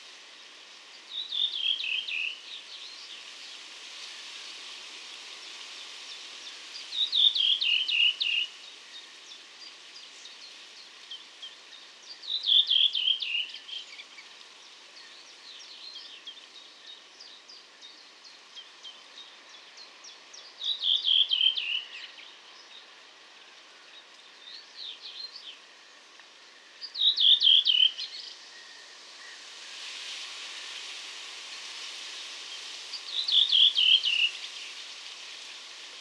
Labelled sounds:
Redwing (Turdus iliacus)
- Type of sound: song
- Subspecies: iliacus
- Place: Tähtvere Parish, Tartu maakond, Estonia
- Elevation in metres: 30
- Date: 2020-07-04 21:30